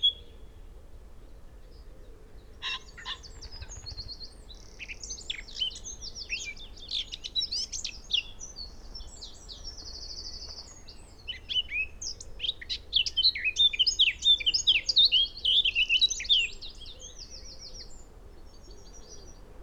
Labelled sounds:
Eurasian Blackcap (Sylvia atricapilla)
- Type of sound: song